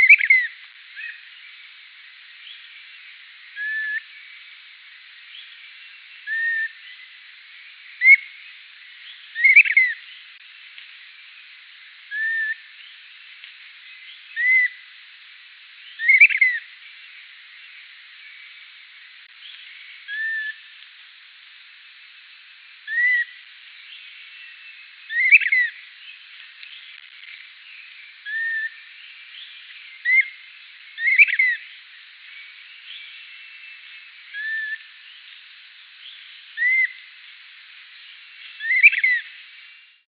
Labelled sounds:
Swainson's Flycatcher (Myiarchus swainsoni)
- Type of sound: song